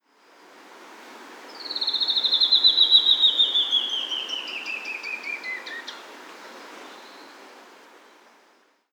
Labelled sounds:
Canyon Wren (Catherpes mexicanus)
- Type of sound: song
- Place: Pinnacles National Park (near PAICINES), San Benito, California, United States
- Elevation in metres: 460
- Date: 2016-04-29 7:49